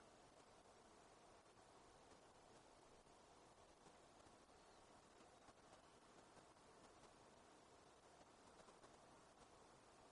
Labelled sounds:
White-tailed Ptarmigan (Lagopus leucura)